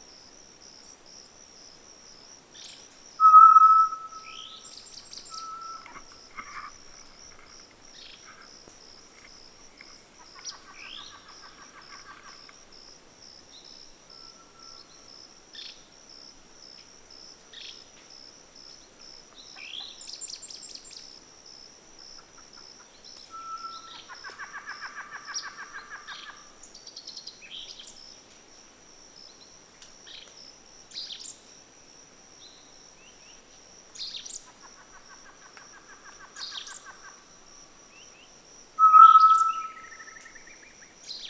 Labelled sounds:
Thicket Tinamou (Crypturellus cinnamomeus)
- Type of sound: song